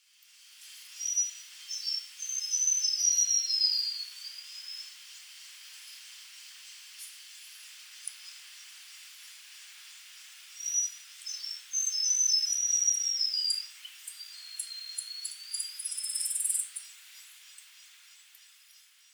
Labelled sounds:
White-gorgeted Flycatcher (Anthipes monileger)
- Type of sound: song
- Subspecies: leucops
- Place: Tad Fane, Paksong KM38, Champasak, Laos
- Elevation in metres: 950
- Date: 2021-03-19 17:45